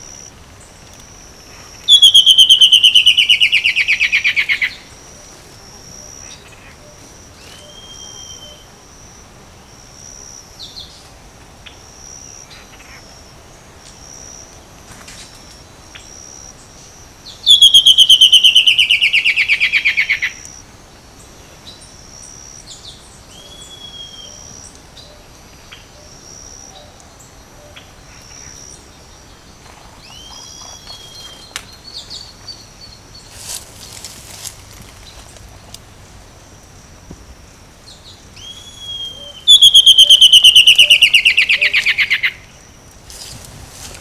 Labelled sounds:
White-bellied Antbird (Myrmeciza longipes)
- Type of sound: song
- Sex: male
- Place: Porto Grande, Porto Grande, Amapá, Brazil
- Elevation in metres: 90
- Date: 2016-03-15 08:30